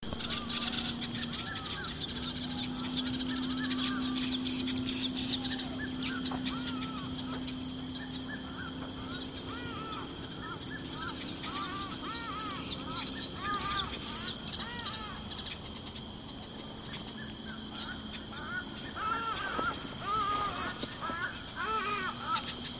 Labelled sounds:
Village Weaver (Ploceus cucullatus)
- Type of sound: call
- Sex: male
- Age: juvenile
- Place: Hwange, Matabeleland North, Zimbabwe
- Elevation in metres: 950
- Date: 2014-11-16 18:00